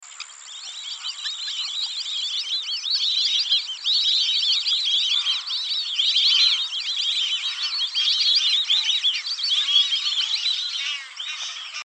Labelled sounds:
White-faced Whistling Duck (Dendrocygna viduata)
- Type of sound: flight call
- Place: Lake Manyara National Park, road loop to lake, Babati, Arusha, Tanzania
- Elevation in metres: 950
- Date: 2017-11-01 15:14